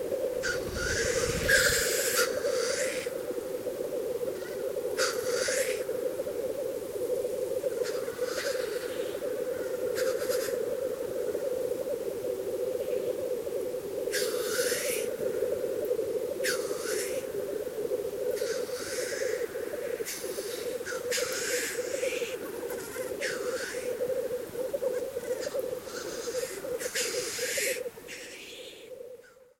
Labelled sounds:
Black Grouse (Lyrurus tetrix)
- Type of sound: song